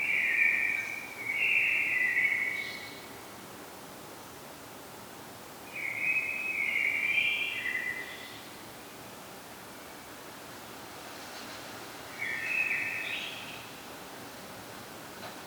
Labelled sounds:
Common Blackbird (Turdus merula)
- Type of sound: song